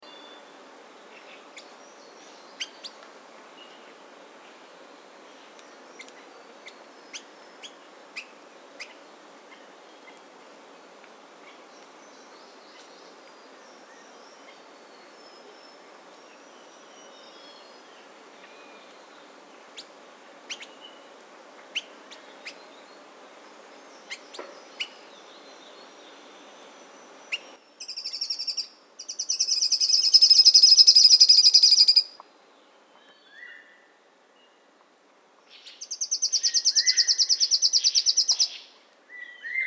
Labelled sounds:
Beautiful Nuthatch (Sitta formosa)
- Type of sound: call, song
- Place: Mishmi, rd up to Muyudia c1500-1700m, Arunachal Pradesh, India
- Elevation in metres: 1500
- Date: 2013-04-09 10:55
- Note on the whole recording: Natural calls and songs whilst feeding - a pair feeding along the branches in the canopy of a tall deciduous tree. Same birds as in XC157828. Two birds seem to be trilling together here